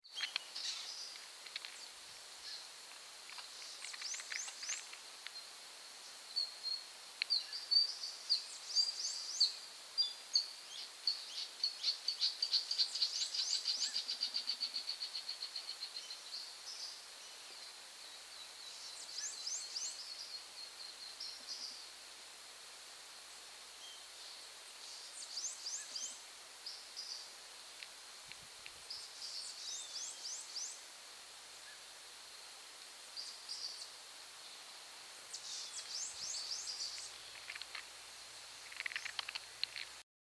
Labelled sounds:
Crescent-chested Puffbird (Malacoptila striata)
- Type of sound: song
- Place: Belo Oriente, Minas Gerais, Brazil
- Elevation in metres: 260
- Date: 2014-03-28 11:00